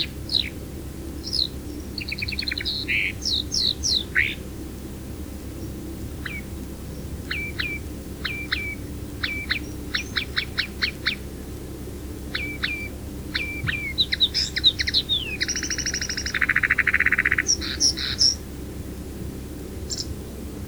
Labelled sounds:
Marsh Warbler (Acrocephalus palustris)